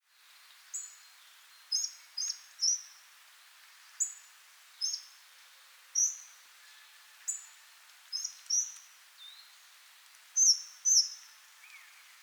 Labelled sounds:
Hawfinch (Coccothraustes coccothraustes)
- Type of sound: song
- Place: Gießen (near Hungen), Gießen, Hessen, Germany
- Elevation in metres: 220
- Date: 2021-03-05 17:00